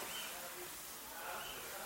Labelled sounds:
Little Owl (Athene noctua)
- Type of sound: call
- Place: Praia Dona Ana (near Lagos), Faro, Portugal
- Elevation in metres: 0
- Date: 2022-08-28 20:30